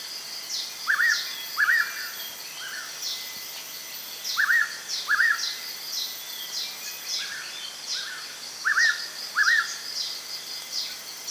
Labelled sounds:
Blue-winged Pitta (Pitta moluccensis)
- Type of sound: song
- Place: Khlong Thom Nuea, Khlong Thom District, Krabi, Thailand
- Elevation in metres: 70
- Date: 1988-04-27 07:15
- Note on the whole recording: One bird 10m up in trees, replying to other one. Overgrown rubber plantation and secondary forest along logging road. Same bird as XC623742